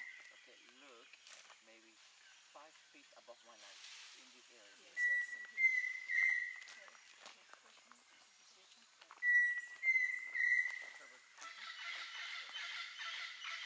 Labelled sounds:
Pheasant Cuckoo (Dromococcyx phasianellus)
- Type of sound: song